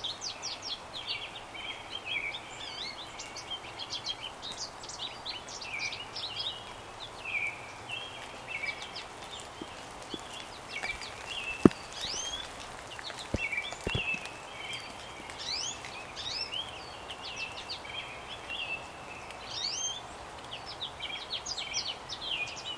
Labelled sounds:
American Goldfinch (Spinus tristis)
- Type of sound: song